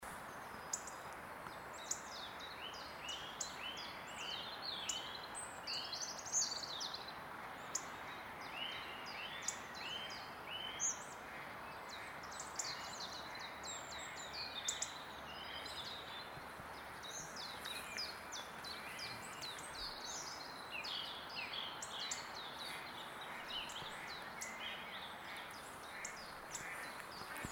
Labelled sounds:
Hawfinch (Coccothraustes coccothraustes)
- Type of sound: call
- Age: adult
- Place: Poznań, Poznań, Wielkopolskie, Poland
- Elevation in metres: 70
- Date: 2021-04-03 07:30